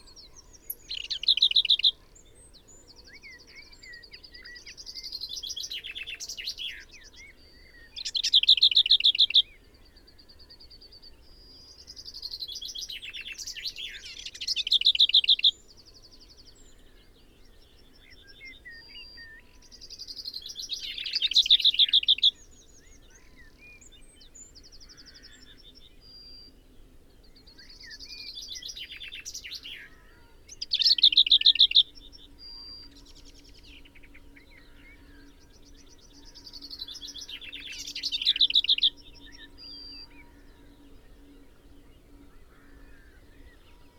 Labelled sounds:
Lesser Whitethroat (Curruca curruca)
- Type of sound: song